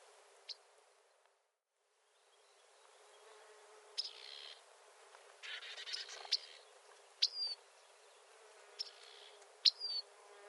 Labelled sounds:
Rock Wren (Salpinctes obsoletus)
- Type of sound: call